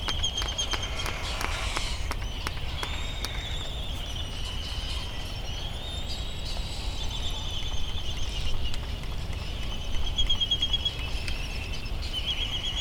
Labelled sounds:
Laysan Albatross (Phoebastria immutabilis)